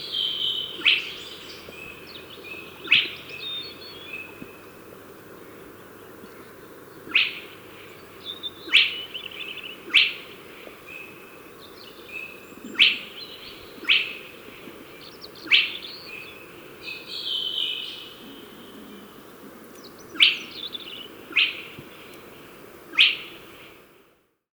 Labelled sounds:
Spotted Crake (Porzana porzana)
- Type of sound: song